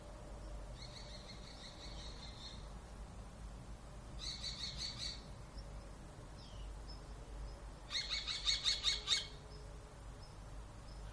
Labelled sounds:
Common Kestrel (Falco tinnunculus)
- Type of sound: call, flight call
- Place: Region Hannover (near Uetze), Niedersachsen, Germany
- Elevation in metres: 60
- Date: 2021-07-16 07:55
- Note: Tascam DR-05X – Recording at the end of Nocmig session. Habitat: urban area